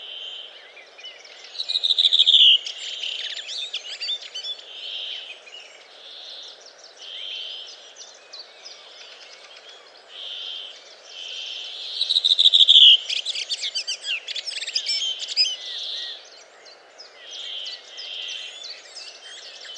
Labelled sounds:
Redwing (Turdus iliacus)
- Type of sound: song
- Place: Hansmyra, Norway
- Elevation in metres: 90
- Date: 2013-05-12 04:00
- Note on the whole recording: Telinga PIP stereo, close distance to bird ab. 10 meter